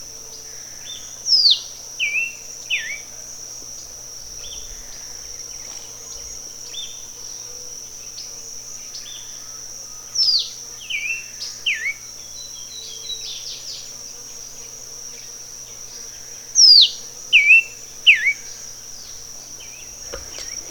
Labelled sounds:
Fawn-breasted Wren (Cantorchilus guarayanus)
- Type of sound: song
- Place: Pousada o Pantaneiro, Transpantaneira Hwy., Mato Grosso, Brazil
- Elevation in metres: 110
- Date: 1993-11-17